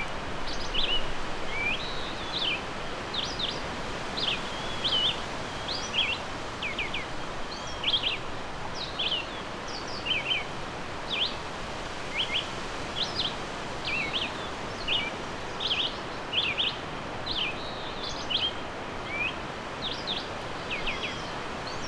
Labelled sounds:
Red-eyed Vireo (Vireo olivaceus)
- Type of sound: song